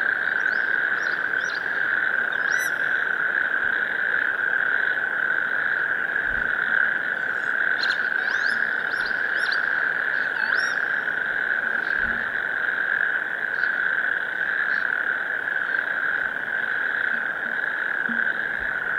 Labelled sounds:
Natterjack Toad (Epidalea calamita)